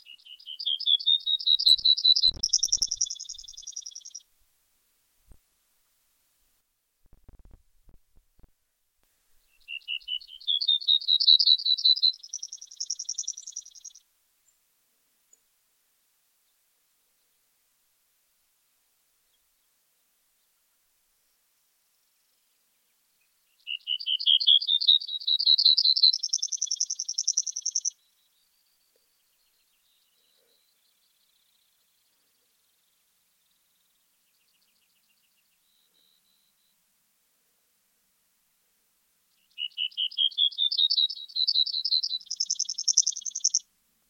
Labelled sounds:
Brewer's Sparrow (Spizella breweri)
- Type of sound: song
- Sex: male
- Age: adult
- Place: Inyo County, California, United States
- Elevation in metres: 2000
- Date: 2019-05-24 10:00